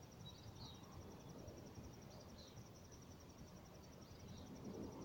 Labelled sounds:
Willow Flycatcher (Empidonax traillii)
- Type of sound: song
- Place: rang des Vingt-Cinq est et PARC DU MONT SAINT-BRUNO (near Saint-Bruno-de-Montarville), La Vallée-du-Richelieu, Québec, Canada
- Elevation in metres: 40
- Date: 2019-07-27 05:05